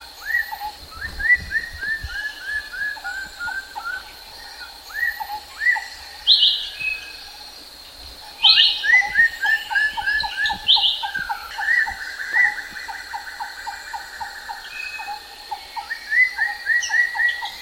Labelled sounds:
Chestnut-hooded Laughingthrush (Pterorhinus treacheri)
- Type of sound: song
- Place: Bakalalan, Sarawak, Borneo, Malaysia
- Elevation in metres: 1200
- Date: 2014-11-04 09:00